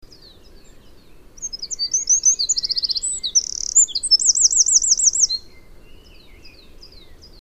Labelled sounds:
Eurasian Wren (Troglodytes troglodytes)
- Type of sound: song
- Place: F65 - GEDRE, Ayrues, France
- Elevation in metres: 1200
- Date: 2010-05-26